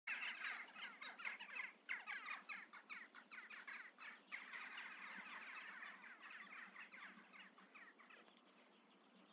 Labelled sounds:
Western Jackdaw (Coloeus monedula)
- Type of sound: call
- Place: Torralba, Sardinia, Italy
- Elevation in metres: 370
- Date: 2009-01-01 17:00
- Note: Flock flying to roost